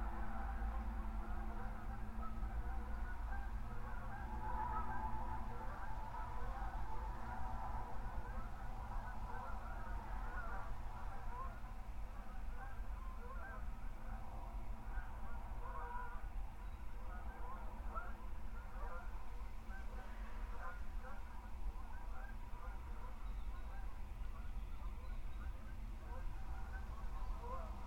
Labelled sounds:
Canada Goose (Branta canadensis)
- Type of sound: nocturnal flight call